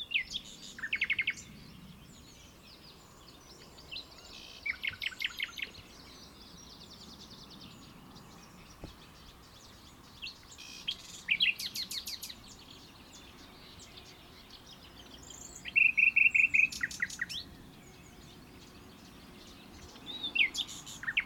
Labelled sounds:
Common Nightingale (Luscinia megarhynchos)
- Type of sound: song